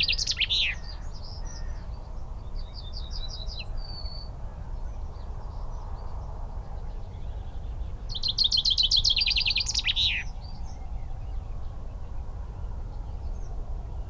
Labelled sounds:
Common Chaffinch (Fringilla coelebs)